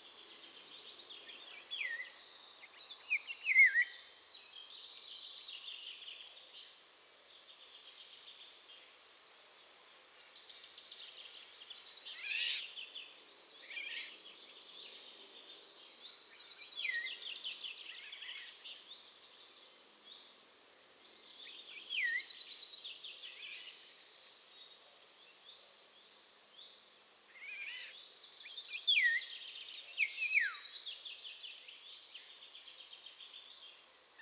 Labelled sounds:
Eurasian Golden Oriole (Oriolus oriolus)